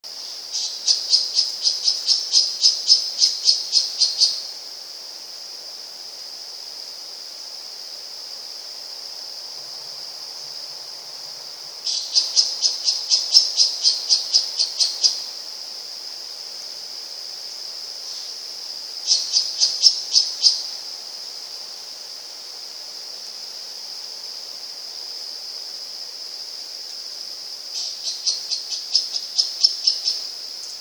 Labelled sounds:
Northern Jacana (Jacana spinosa)
- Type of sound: call
- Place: Parque Aurora, Zambrano, Francisco Morazan, Honduras
- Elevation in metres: 1400
- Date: 2014-09-28 09:30